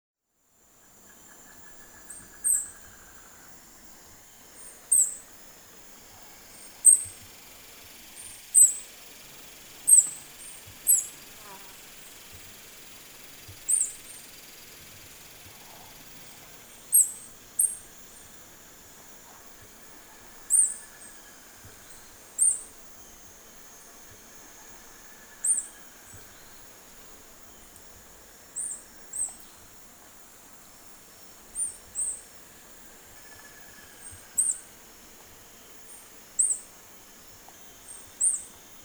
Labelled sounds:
Golden-collared Honeycreeper (Iridophanes pulcherrimus)
- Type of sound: call
- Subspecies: pulcherrimus
- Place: Wildsumaco, 5km NW Guagua Sumaco, Napo, Ecuador
- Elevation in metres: 1450
- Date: 2011-03-01 14:50
- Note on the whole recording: Natural vocalization, though quite filtered